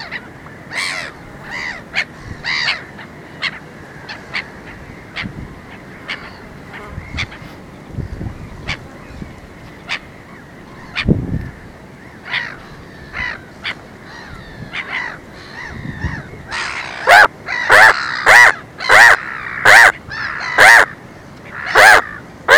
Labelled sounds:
Black-headed Gull (Chroicocephalus ridibundus)
- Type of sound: call